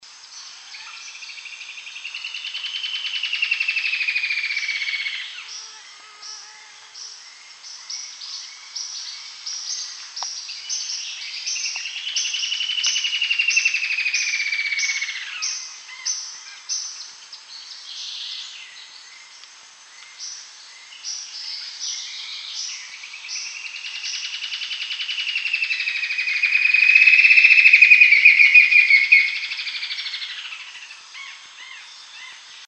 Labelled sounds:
Straight-billed Woodcreeper (Dendroplex picus)
- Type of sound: song
- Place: Ilha Marchantaria, south of Manaus, Brazil
- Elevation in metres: 20
- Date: 2006-01-30 08:30
- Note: According to HBW it is still uncertain which ssp. occurs here